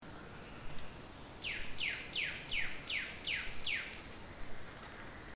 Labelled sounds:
Red-eyed Puffback (Dryoscopus senegalensis)
- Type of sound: call
- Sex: male
- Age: adult
- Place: Mbam et Djerem National Park, main forest transect, ecotone savanna-forest, Cameroon
- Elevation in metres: 800
- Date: 2019-03-06 09:00
- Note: Same male as XC504083, but twelve minutes later